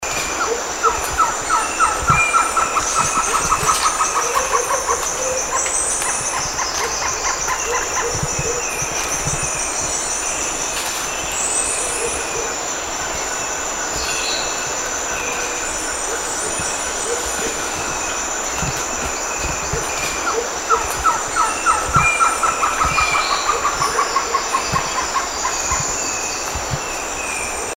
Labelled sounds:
Baird's Trogon (Trogon bairdii)
- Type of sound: song
- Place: Bosque del Rio Tigre Lodge, Osa Peninsula, Costa Rica
- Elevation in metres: 100
- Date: 2012-07-05
- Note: One of several birds seen here in forest edge habitat, you can hear the river in the background